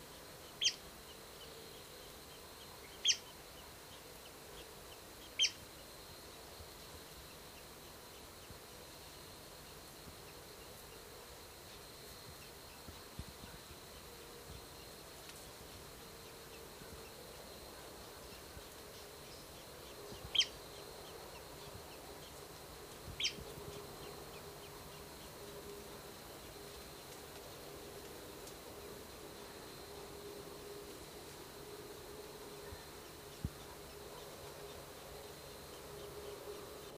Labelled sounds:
Many-colored Rush Tyrant (Tachuris rubrigastra)
- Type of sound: call